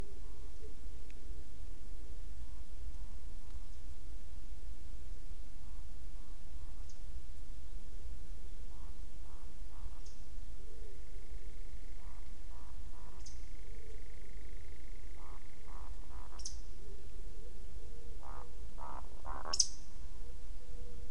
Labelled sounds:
Eurasian Woodcock (Scolopax rusticola)
- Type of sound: flight call, song
- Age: adult
- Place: Bishops Wood, near Chipnall, Shropshire/Staffordshire, England, United Kingdom
- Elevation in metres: 140
- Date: 2021-05-19 03:30